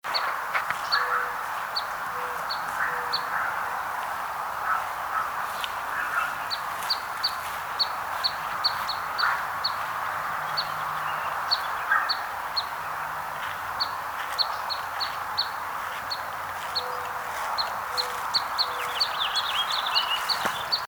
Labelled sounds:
Pygmy Nuthatch (Sitta pygmaea)
- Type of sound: call
- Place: Davis Creek Regional Park, Washoe County, Nevada, United States
- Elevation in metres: 1600
- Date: 2019-05-04 11:00
- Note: about 50ft away in pine forest